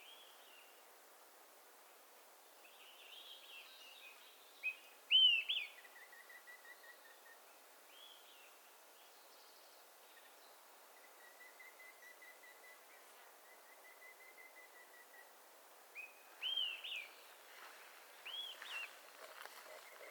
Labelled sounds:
Olive-sided Flycatcher (Contopus cooperi)